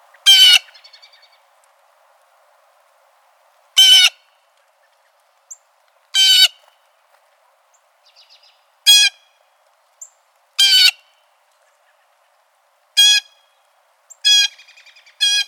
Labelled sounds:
Blue Jay (Cyanocitta cristata)
- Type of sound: call